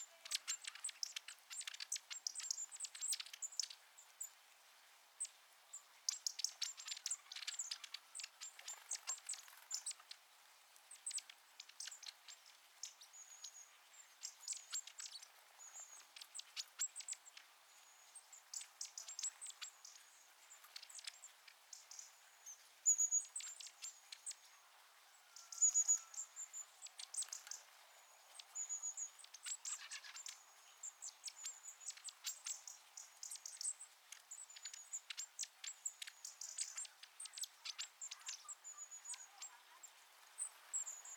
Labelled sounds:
Long-tailed Tit (Aegithalos caudatus)